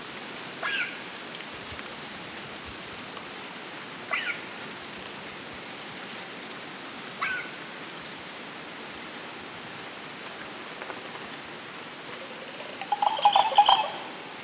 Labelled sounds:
Green Oropendola (Psarocolius viridis)
- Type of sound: call, song
- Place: Rio Grande area, Bolivar, Venezuela
- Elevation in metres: 100
- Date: 2002-07-23 09:30
- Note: ID certainty 100%. (Archiv. tape 151 side B track 5 seq. A)